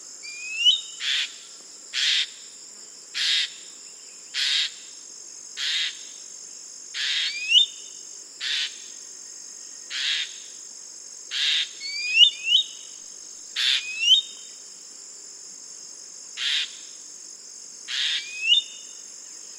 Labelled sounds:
Hair-crested Drongo (Dicrurus hottentottus)
- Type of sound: call
- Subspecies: guillemardi
- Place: Obi, South Halmahera Regency, North Maluku, Indonesia
- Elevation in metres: 40
- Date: 2017-07-17 10:30